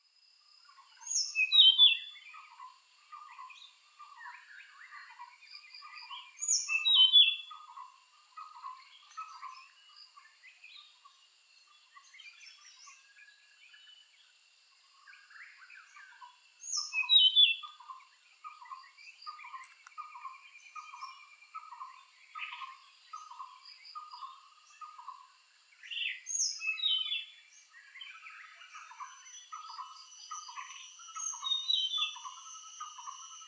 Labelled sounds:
Hainan Blue Flycatcher (Cyornis hainanus)
- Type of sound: song
- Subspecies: hainanus
- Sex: male
- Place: Cool Pool, Na Pavan, Bolikhamsai, Laos
- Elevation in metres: 420
- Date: 2023-06-04 06:30
- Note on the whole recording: In response to playback of its own song